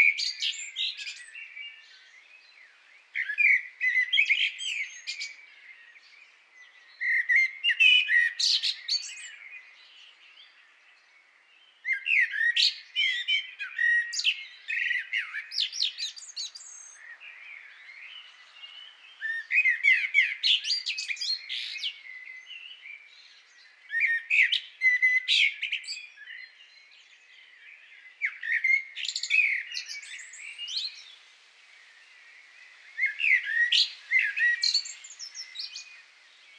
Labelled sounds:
Common Blackbird (Turdus merula)
- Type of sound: song